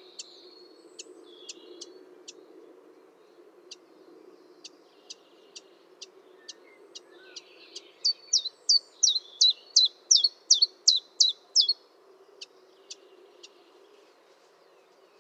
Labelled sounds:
Common Chiffchaff (Phylloscopus collybita)
- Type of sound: song